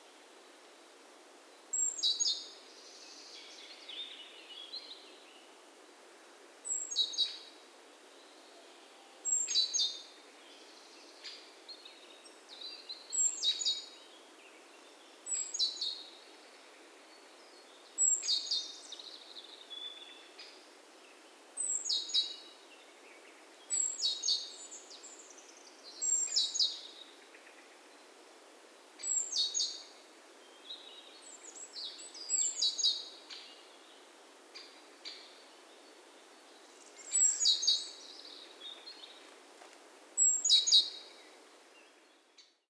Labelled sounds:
Great Tit (Parus major)